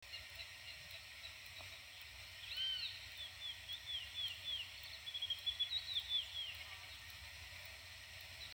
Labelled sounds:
Chestnut-bellied Seed Finch (Sporophila angolensis)
- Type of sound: song
- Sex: male
- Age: adult
- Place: Campinas, Campinas, State of São Paulo, Brazil
- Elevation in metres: 600
- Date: 2022-12-14 17:30